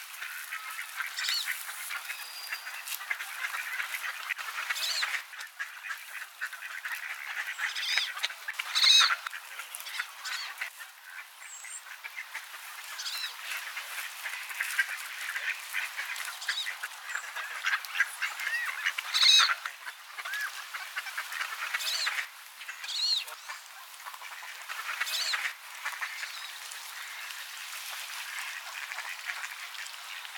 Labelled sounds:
Wood Duck (Aix sponsa)
- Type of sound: call
- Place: Wooded pond at eastern side of Beckwith Park, Canada
- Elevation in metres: 50
- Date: 2022-11-11 17:00